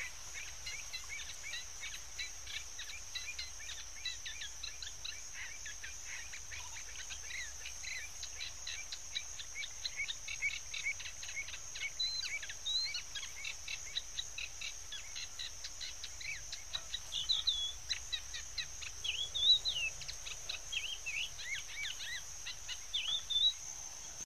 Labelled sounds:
Eurasian Reed Warbler (Acrocephalus scirpaceus)